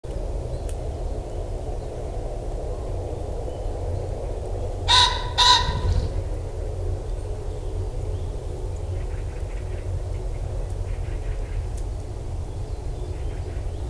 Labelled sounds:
Common Pheasant (Phasianus colchicus)
- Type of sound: song
- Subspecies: pallasi
- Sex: male
- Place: Yasnoye, gorod Artem, Primorskiy kray, Russian Federation
- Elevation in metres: 20
- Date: 2015-04-21 09:30